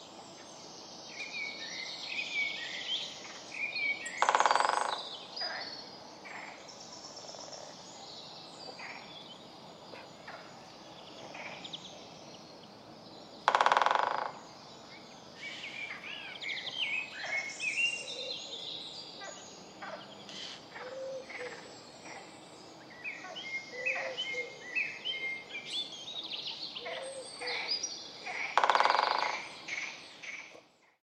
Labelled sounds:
Great Spotted Woodpecker (Dendrocopos major)
- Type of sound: drumming